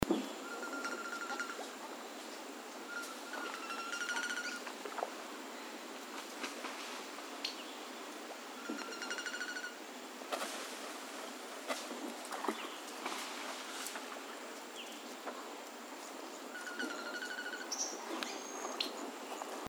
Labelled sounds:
Sunbittern (Eurypyga helias)
- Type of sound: call
- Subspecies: helias
- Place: Hato Pinero, Cojedes, Venezuela
- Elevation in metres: 70
- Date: 2008-01-27 08:45
- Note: Calls from a single bird after flying across a creek and walking along bank